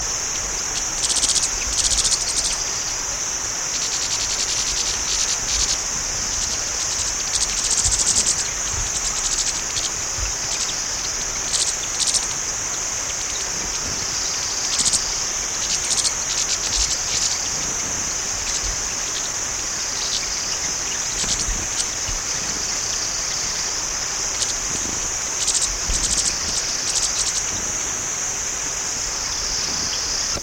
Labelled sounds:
Golden-breasted Fulvetta (Lioparus chrysotis)
- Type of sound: call
- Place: Tonkin; Fansipan Mts., near Sapa, O Qui Ho, Vietnam
- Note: Previously published on AVoCet as AV4799. Certainty: 100%. ID determined by: not specifically indicated; recordist normally sees birds recorded and indicates if any question [Ed.: good match to XC cuts]. GPS: estimate from Google Earth. Recorded 19-22 Oct 1997